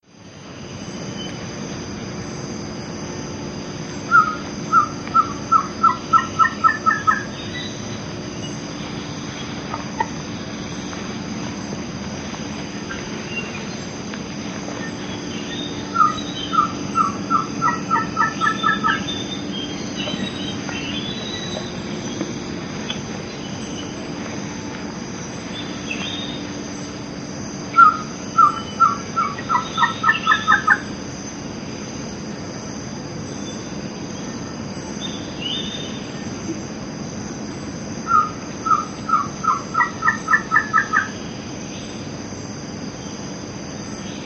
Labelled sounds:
Blackish-grey Antshrike (Thamnophilus nigrocinereus)
- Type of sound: song
- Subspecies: kulczynskii
- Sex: male
- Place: La Poudrière, Cayenne, French Guiana
- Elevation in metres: 0
- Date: 2015-12-27 09:30